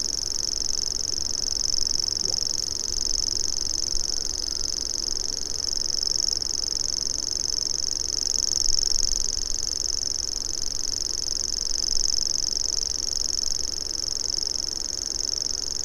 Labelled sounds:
Common Grasshopper Warbler (Locustella naevia)
- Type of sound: song